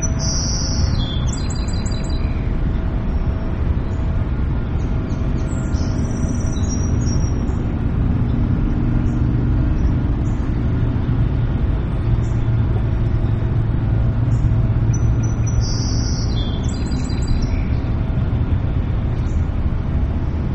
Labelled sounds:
Song Sparrow (Melospiza melodia)
- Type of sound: song